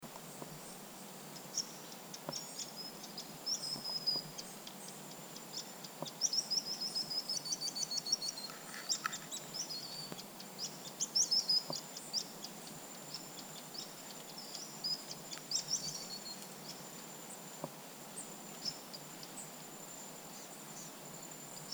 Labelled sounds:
Swallow-winged Puffbird (Chelidoptera tenebrosa)
- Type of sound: flight call
- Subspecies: brasiliensis
- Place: Estação Veracruz, Porto Seguro, BA, Brazil
- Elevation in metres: 70
- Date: 2013-05-14 06:30